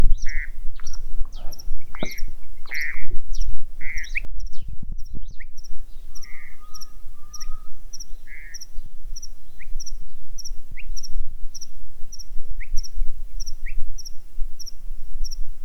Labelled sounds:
Least Nighthawk (Chordeiles pusillus)
- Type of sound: alarm call, song
- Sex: female, male
- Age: adult
- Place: Santa Rita do Novo Destino, Goiás, Chácara Jayrson, Brazil
- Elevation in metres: 500
- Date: 2021-01-07 5:29
- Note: Ao me aproximar do ninho eles ficaram me rodeando e vocalizando